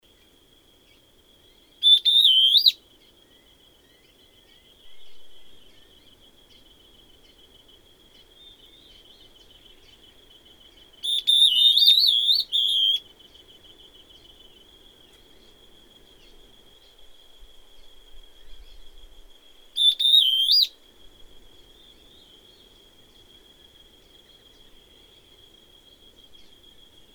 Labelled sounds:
Stripe-backed Antbird (Myrmorchilus strigilatus)
- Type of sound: duet, song
- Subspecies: strigilatus
- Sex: female, male
- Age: adult, uncertain
- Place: Serra do Arrepio, Brazil
- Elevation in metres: 950
- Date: 2020-08-06 07:00